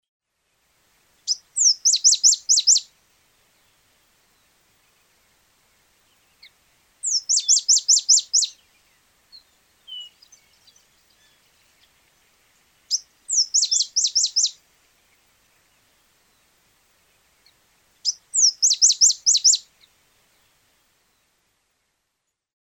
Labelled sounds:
Chaco Sparrow (Rhynchospiza strigiceps)
- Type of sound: song
- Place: Cuna Boscosa (Laguna El Palmar), Vera, Santa Fe, Argentina